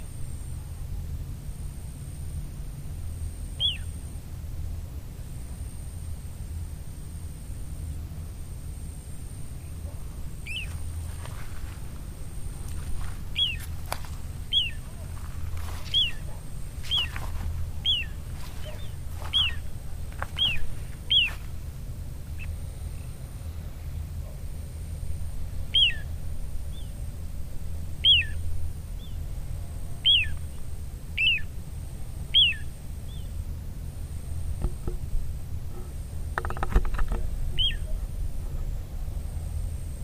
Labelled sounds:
Little Ringed Plover (Charadrius dubius)
- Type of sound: call
- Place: Ajban Farm, United Arab Emirates
- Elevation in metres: 40
- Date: 2014-06-11 20:30
- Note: Bird calling from shallow pool in abandoned farm fields at night - closely approached by recorder so possibly calling in alarm to this